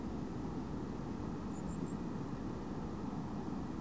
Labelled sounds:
Common Firecrest (Regulus ignicapilla)
- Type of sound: flight call, nocturnal flight call
- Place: Cimetière du Père Lachaise, France
- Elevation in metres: 90
- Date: 2024-03-20 01:17